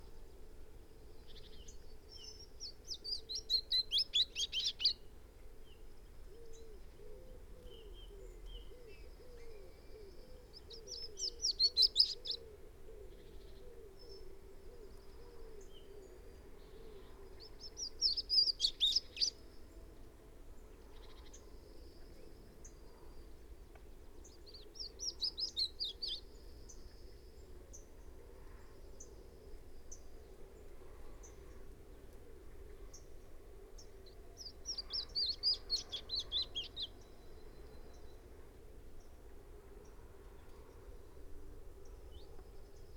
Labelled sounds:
Willow Warbler (Phylloscopus trochilus)
- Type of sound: song
- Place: Ryedale District (near West Lutton), North Yorkshire, England, United Kingdom
- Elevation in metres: 100
- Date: 2016-08-01 06:28